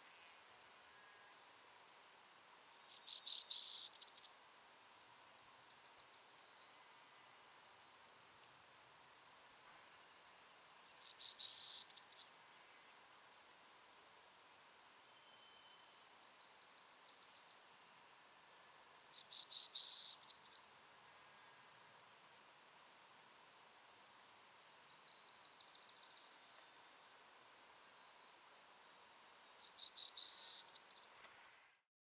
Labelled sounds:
Townsend's Warbler (Setophaga townsendi)
- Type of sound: song